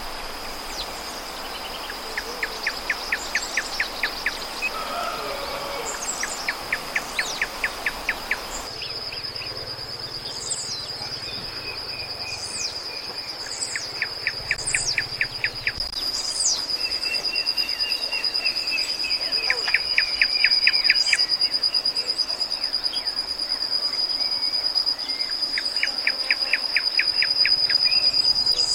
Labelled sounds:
Elegant Crescentchest (Melanopareia elegans)
- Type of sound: song
- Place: Refugio de Vida Silvestre, Laquipampa, Peru
- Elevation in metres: 950
- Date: 2014-05-13 08:30
- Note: Brief looks at a bird moving through the foliage next to the road